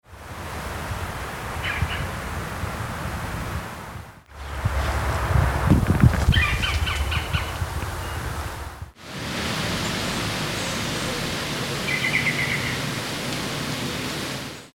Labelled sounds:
European Green Woodpecker (Picus viridis)
- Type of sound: call
- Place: Longeville-sur-Mer, Pays de la Loire, France
- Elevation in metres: 12
- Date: 2010-07-22 21:00